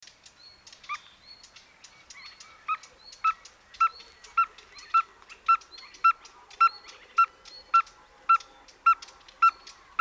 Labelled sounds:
Red-fronted Tinkerbird (Pogoniulus pusillus)
- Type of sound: song
- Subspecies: uropygialis
- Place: Awash National Park, Ethiopia
- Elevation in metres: 1000
- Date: 2014-12-25 07:20
- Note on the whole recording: songs in response to playback from a bird perched high in a tall tree in tall forest near a large river